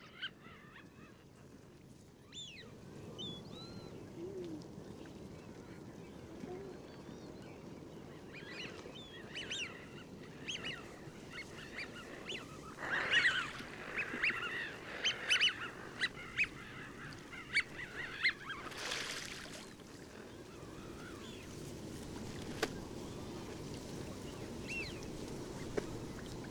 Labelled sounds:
Eurasian Wigeon (Mareca penelope)
- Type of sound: displaying
- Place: RSPB Frampton Marsh (near Wyberton), Lincolnshire, England, United Kingdom
- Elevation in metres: 10
- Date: 2024-01-14 09:30